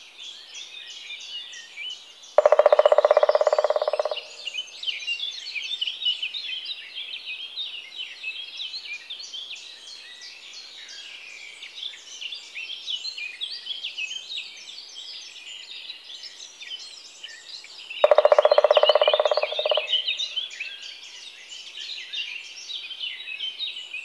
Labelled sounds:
Black Woodpecker (Dryocopus martius)